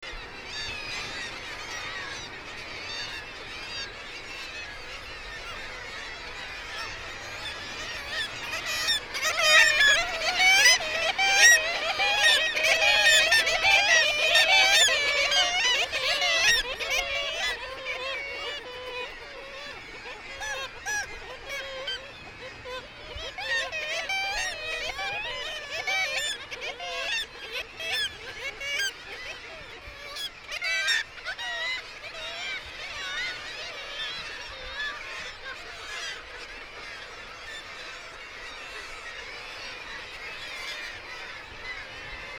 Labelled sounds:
Black-legged Kittiwake (Rissa tridactyla)
- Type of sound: call
- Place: Vadsø, Finnmark, Norway
- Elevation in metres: 20
- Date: 2004-06-25